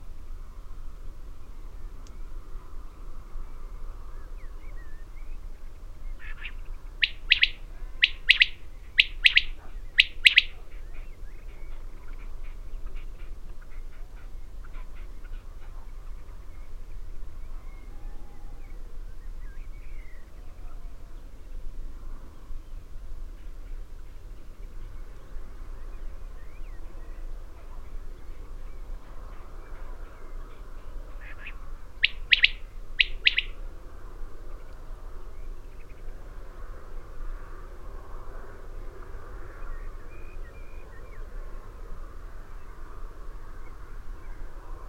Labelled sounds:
Common Quail (Coturnix coturnix)
- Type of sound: call